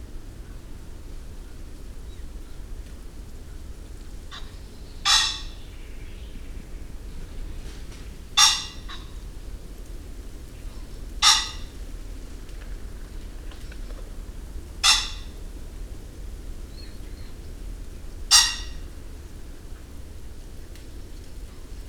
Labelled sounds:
Common Pheasant (Phasianus colchicus)
- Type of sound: call